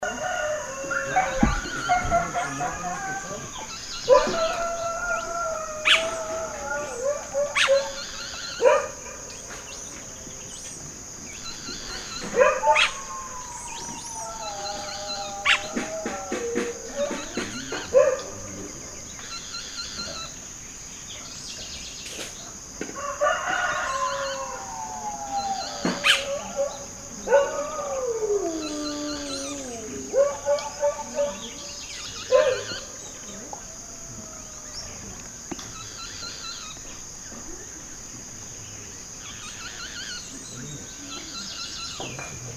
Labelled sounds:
Boat-billed Flycatcher (Megarynchus pitangua)
- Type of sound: song
- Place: Colombia Puerto Lopez, Rio Humea (meta), Colombia
- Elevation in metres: 100
- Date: 2010-10-11 10:00